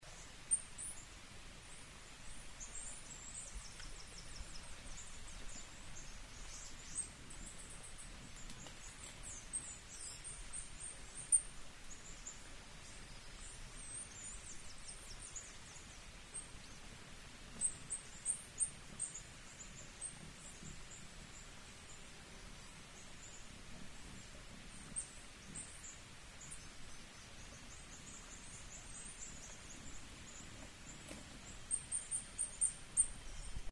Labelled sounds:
Star-chested Treerunner (Margarornis stellatus)
- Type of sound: call
- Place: Galapagos Road, El Cairo / San Jose del Palmar, Valle del Cauca / Choco, W Andes, Colombia
- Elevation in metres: 1975
- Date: 2011-07-20 13:00